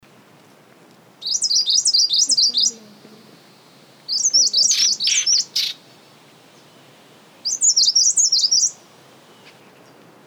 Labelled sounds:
Blyth's Leaf Warbler (Phylloscopus reguloides)
- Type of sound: song
- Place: Bokor National Park (2), Kampot Province, Cambodia
- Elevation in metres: 950
- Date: 2013-03-03 07:38